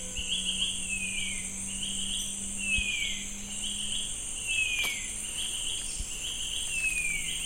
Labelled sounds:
Slaty-capped Shrike-Vireo (Vireolanius leucotis)
- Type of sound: song
- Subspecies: leucotis
- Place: Close to Ramal do Pau Rosa, Manaus, Amazonas, Brazil
- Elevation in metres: 100
- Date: 2017-09-07 16:00